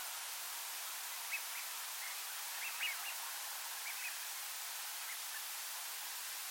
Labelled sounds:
Eurasian Wigeon (Mareca penelope)
- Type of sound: flight call, nocturnal flight call
- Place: Farncombe, Surrey, England, United Kingdom
- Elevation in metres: 40
- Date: 2020-03-24 20:49